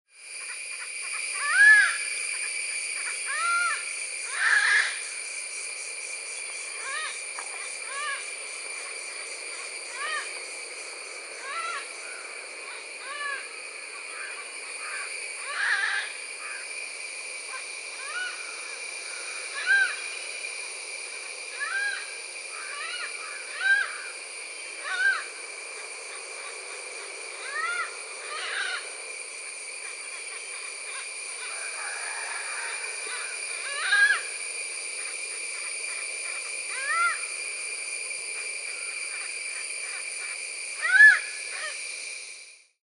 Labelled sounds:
Malabar Grey Hornbill (Ocyceros griseus)
- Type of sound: call
- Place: Thattekad, Ernakulam County, Kerala, India
- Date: 2017-04-11 16:00